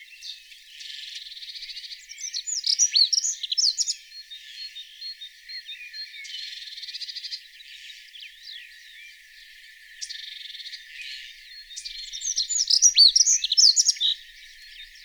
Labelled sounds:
Dunnock (Prunella modularis)
- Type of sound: song